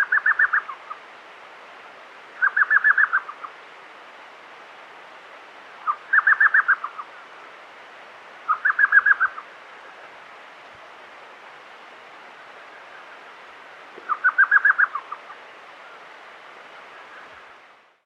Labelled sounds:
Elf Owl (Micrathene whitneyi)
- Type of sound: song